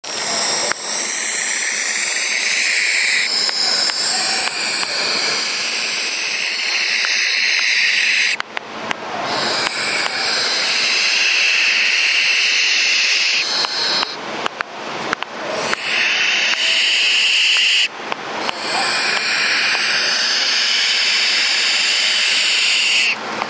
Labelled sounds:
American Barn Owl (Tyto furcata)
- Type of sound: alarm call
- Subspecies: tuidara
- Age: juvenile
- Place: Leopoldo de Bulhões - Goiás, Brazil
- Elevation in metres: 1000
- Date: 2018-07-05 13:49